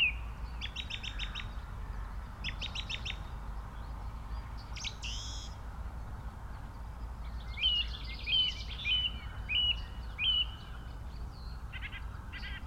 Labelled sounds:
Song Thrush (Turdus philomelos)
- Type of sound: song